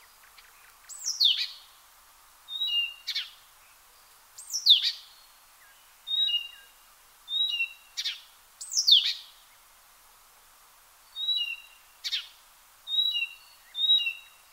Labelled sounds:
Blyth's Reed Warbler (Acrocephalus dumetorum)